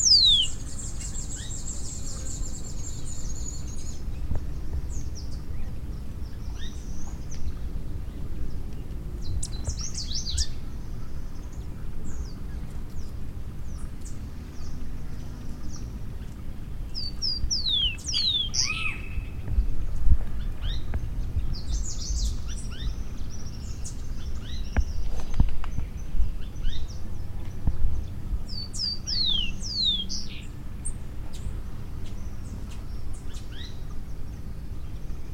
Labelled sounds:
Rufous-collared Sparrow (Zonotrichia capensis)
- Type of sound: song